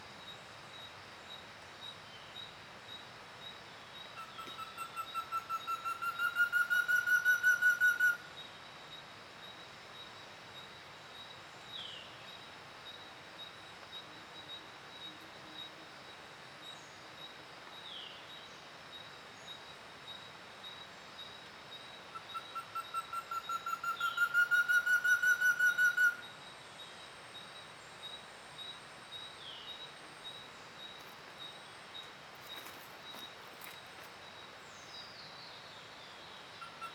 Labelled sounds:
Black-headed Antthrush (Formicarius nigricapillus)